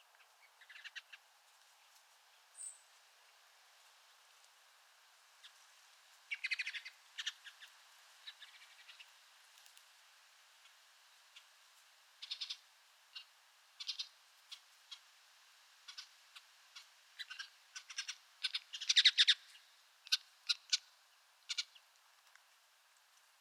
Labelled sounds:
Western Bluebird (Sialia mexicana)
- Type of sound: call